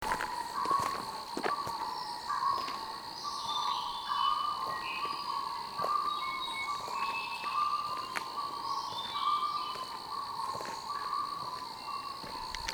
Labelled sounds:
Spotted Wood Quail (Odontophorus guttatus)
- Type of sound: song
- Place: Parque Nacional La Muralla, Olancho, Honduras
- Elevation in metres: 900
- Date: 2016-07-28 09:30